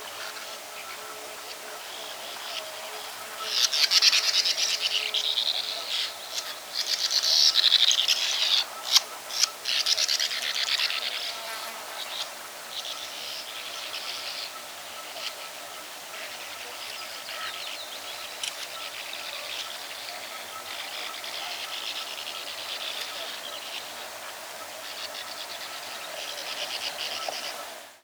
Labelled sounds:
Sand Martin (Riparia riparia)